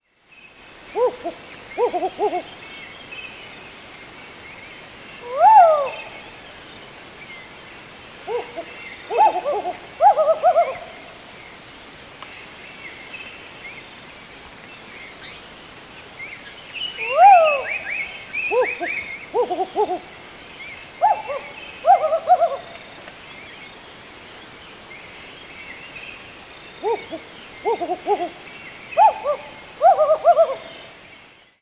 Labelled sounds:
African Wood Owl (Strix woodfordii)
- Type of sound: call, duet
- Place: Port Alfred, Eastern Cape, South Africa
- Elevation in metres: 0
- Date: 2016-11-26 04:06